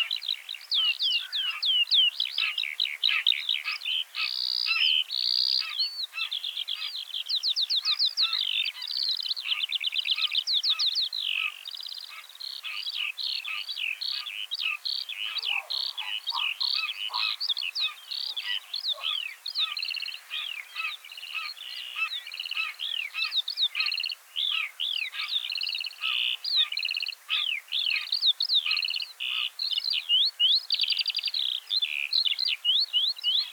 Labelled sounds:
Eurasian Skylark (Alauda arvensis)
- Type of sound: song